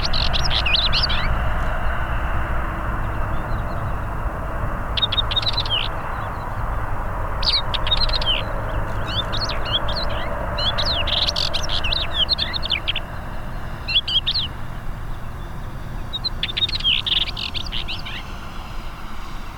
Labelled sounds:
Northern Wheatear (Oenanthe oenanthe)
- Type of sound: song